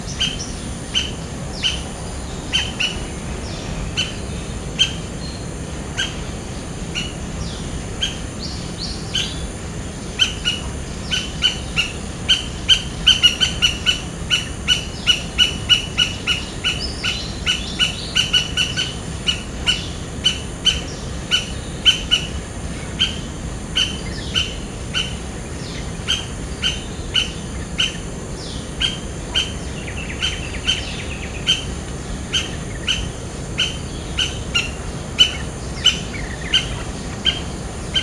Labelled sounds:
Laced Woodpecker (Picus vittatus)
- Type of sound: call
- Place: Kranji Marshes (near Singapore), Singapore
- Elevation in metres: 10
- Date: 2021-05-30 08:00